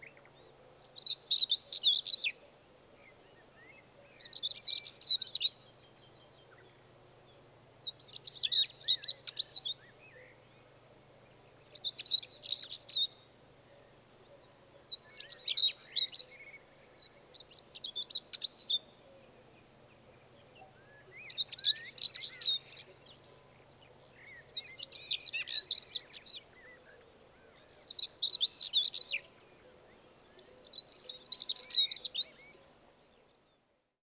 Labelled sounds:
European Stonechat (Saxicola rubicola)
- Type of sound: song